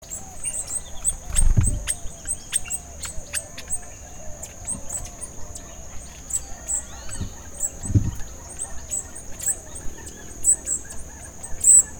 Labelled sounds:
Bananaquit (Coereba flaveola)
- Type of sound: call
- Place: Jesús, Atenas, Provincia de Alajuela, Costa Rica
- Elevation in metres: 850
- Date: 2017-01-24 09:00